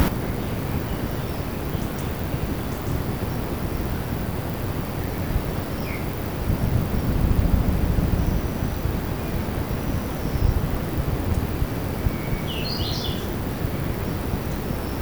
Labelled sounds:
Pink-billed Parrotfinch (Erythrura kleinschmidti)
- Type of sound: call
- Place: Namosi District (near Namosi), Namosi, Central Division, Fiji
- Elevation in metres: 400
- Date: 2002-09-11 12:00
- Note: Calls at 1.83 (double), 2.74 (double), 11.36, 14.54 I did not make this recording. I have had a copy of this record since I first arrived in Fiji, in 2010 - given to me by colleagues at NatureFiji-MareqetiViti. I never knew where or who recorded it. Recently I received an unpublished manuscript about Pink-billed Parrotfinch that includes sonograms in the text and I was able to link the recordings to the accompanying text that identifies the date and location of the record. I hope that this is OK